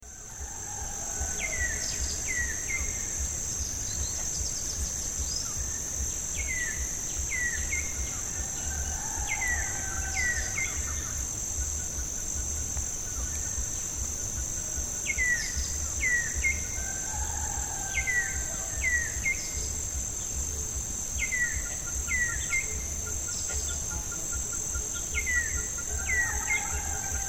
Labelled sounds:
African Emerald Cuckoo (Chrysococcyx cupreus)
- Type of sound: song
- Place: Forêt d'Ebogo, Nyong-et-So, Cameroon
- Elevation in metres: 650
- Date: 2012-12-16 10:30